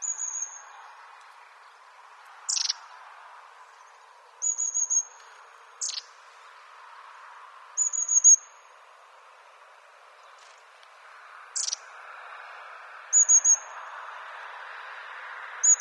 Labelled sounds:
Long-tailed Tit (Aegithalos caudatus)
- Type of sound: call